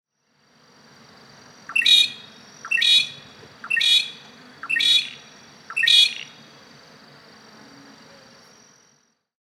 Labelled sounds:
Magpie-lark (Grallina cyanoleuca)
- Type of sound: song
- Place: Bimbi, New South Wales, Australia
- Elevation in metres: 480
- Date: 2021-10-08 18:00